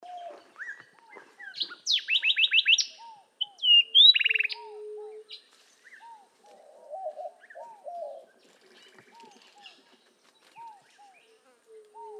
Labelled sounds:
Sinaloa Wren (Thryophilus sinaloa)
- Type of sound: song
- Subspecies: sinaloa
- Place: Pichilingue Road, Sinaloa, Mexico
- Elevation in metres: 200
- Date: 2019-04-18 10:00